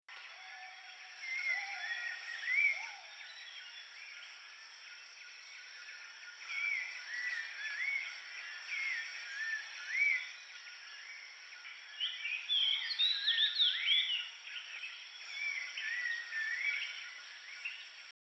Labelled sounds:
Abbott's Babbler (Malacocincla abbotti)
- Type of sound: song
- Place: Kuala Keniam near Sungai Tembeling, Jerantut District, Pahang, Malaysia
- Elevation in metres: 130
- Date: 2005-03-09 07:10
- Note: sings in Kuala Keniam, which is given up and destroyed